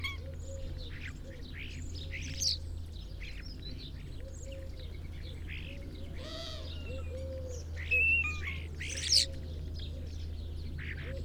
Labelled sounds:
Common Starling (Sturnus vulgaris)
- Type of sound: call
- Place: Ryedale District (near Helperthorpe), North Yorkshire, England, United Kingdom
- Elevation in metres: 80
- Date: 2017-08-30 08:13